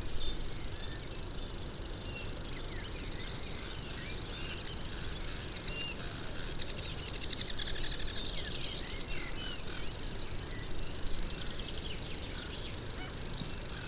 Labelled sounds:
Common Grasshopper Warbler (Locustella naevia)
- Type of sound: song